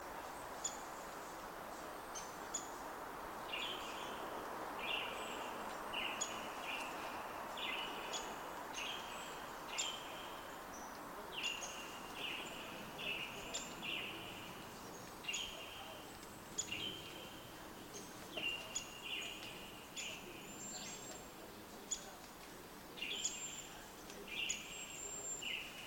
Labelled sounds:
Western Tanager (Piranga ludoviciana)
- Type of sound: song
- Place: Vancouver Island (near Oliver Woods Centre Pond), Nanaimo, British Columbia, Canada
- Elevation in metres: 130
- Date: 2019-08-08 10:00
- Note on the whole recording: Unmodified recording taken with Olympus VN702PC and Sennheiser MKE 400. Mystery call starts at around 00:04. I thought it was a Cassin's Vireo but on re-listening I thought it was closer to a Black-headed Grosbeak. It was finally identified as a Western Tanager